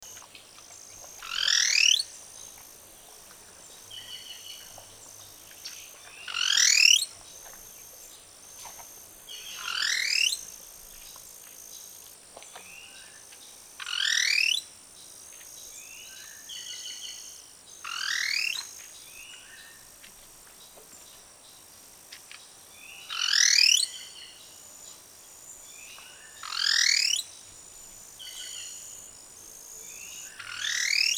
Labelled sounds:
Spot-breasted Wren (Pheugopedius maculipectus)
- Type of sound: call
- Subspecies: umbrinus
- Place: Reserva de la Biosfera Selva el Ocote, Chiapas, Mexico
- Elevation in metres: 950
- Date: 2015-04-01 17:15
- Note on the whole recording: natural vocalization; calls from a single bird moving low through dense roadside growth adjacent to humid forest over limestone karst